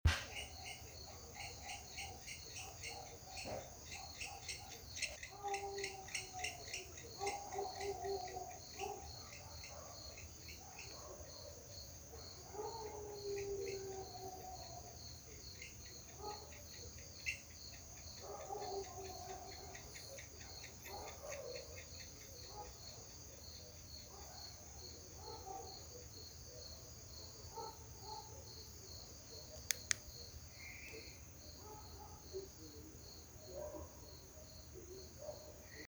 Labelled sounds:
Western Barn Owl (Tyto alba)
- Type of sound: nocturnal flight call
- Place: Lepanto District (near Jicaral), Puntarenas Province, Costa Rica
- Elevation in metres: 40
- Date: 2021-03-11 23:07